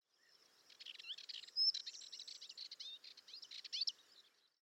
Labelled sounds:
Dartford Warbler (Curruca undata)
- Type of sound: song
- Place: Tudela (near Arguedas), Navarre, Navarre, Spain
- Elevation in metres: 300
- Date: 2022-04-17 08:00